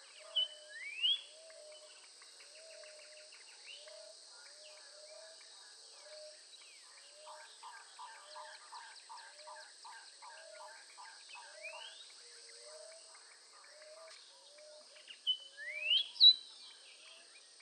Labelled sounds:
Cinnamon-bellied Saltator (Saltator grandis)
- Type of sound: song